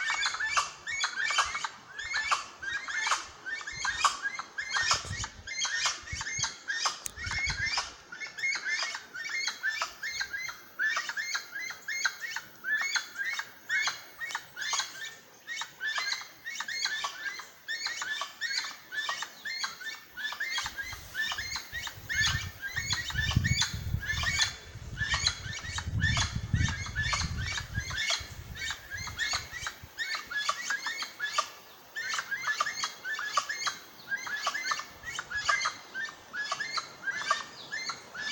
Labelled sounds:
Grey-headed Chachalaca (Ortalis cinereiceps)
- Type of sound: alarm call